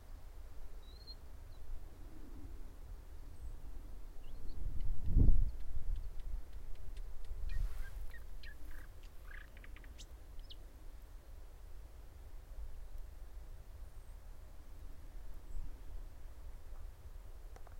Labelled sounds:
Thrush Nightingale (Luscinia luscinia)
- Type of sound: song